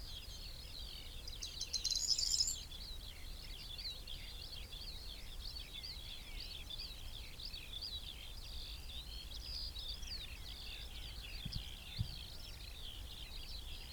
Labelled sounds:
Corn Bunting (Emberiza calandra)